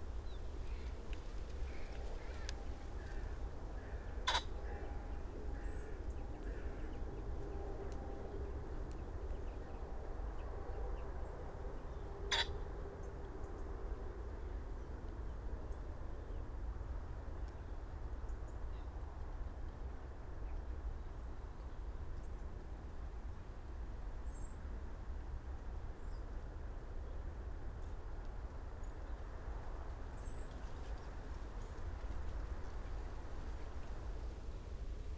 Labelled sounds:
Common Pheasant (Phasianus colchicus)
- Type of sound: call